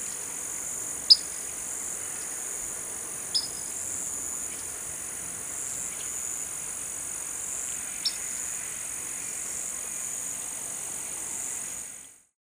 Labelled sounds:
Solitary Sandpiper (Tringa solitaria)
- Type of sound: call